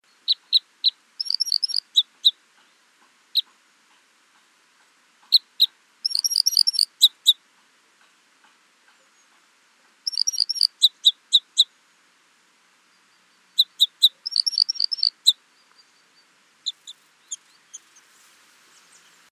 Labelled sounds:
Red Crossbill (Loxia curvirostra)
- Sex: male
- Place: Mizhhirs'kyi district, Zakarpats'ka oblast, Ukraine
- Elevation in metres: 700
- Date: 2015-12-30 16:00
- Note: Breeding bird